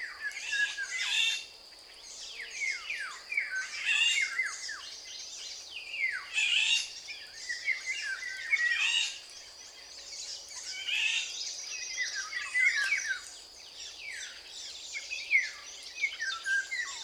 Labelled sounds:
Eurasian Golden Oriole (Oriolus oriolus)